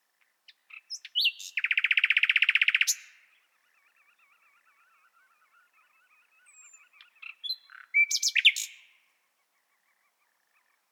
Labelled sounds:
Common Nightingale (Luscinia megarhynchos)
- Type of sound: song